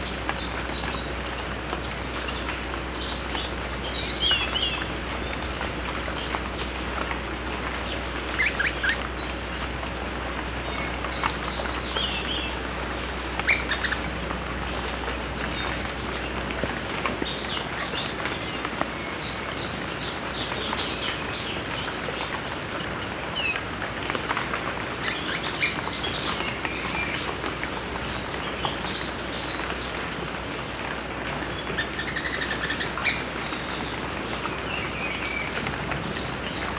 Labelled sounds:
Sulphur-bellied Tyrannulet (Mecocerculus minor)